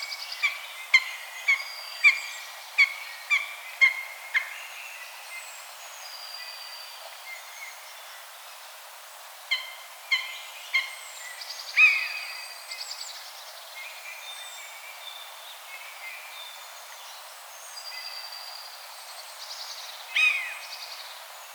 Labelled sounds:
Northern Goshawk (Accipiter gentilis)